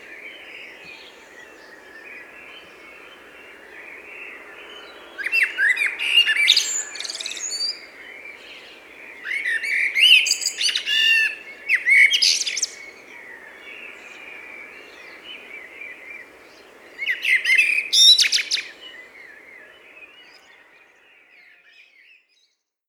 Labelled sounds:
Common Blackbird (Turdus merula)
- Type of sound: song